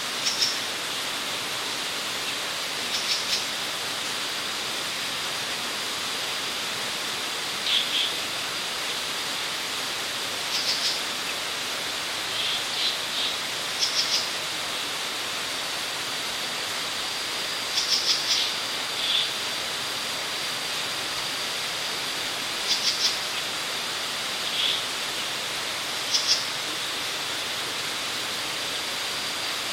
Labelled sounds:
Grey-cheeked Tit-Babbler (Mixornis flavicollis)
- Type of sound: call